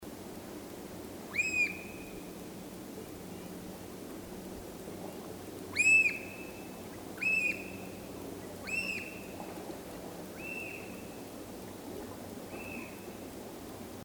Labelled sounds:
Black Oystercatcher (Haematopus bachmani)
- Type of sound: call
- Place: Moorecroft Regional Park, Nanoose Bay, British Columbia, Canada
- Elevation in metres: 0
- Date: 2014-12-30 08:30
- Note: lone bird taking flight